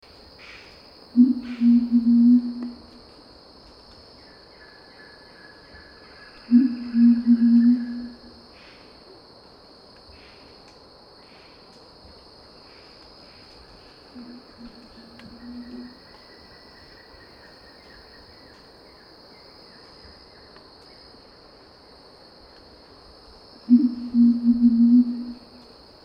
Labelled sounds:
Goliath Imperial Pigeon (Ducula goliath)
- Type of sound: song
- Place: Parc Provincial de La Riviere Bleue, New Caledonia, France
- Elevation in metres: 550
- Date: 2015-12-24 06:50
- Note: songs from a bird perched high in very tall dense forest